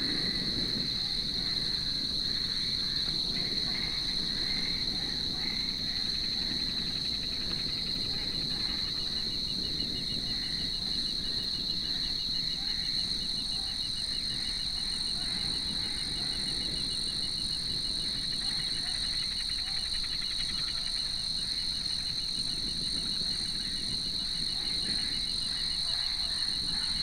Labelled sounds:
South American Snipe (Gallinago paraguaiae)